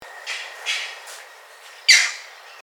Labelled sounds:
Green Heron (Butorides virescens)
- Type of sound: call
- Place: Rio Guanabano, Chiriqui Province, Panama
- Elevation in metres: 0
- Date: 2009-03-22 17:20
- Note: loud 'kenk' note given by flushing bird